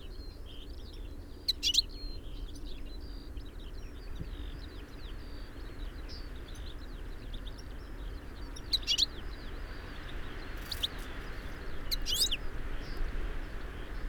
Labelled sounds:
European Goldfinch (Carduelis carduelis)
- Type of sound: call